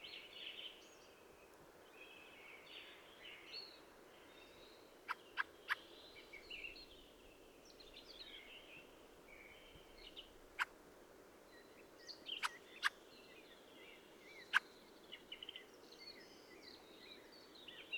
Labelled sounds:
Fieldfare (Turdus pilaris)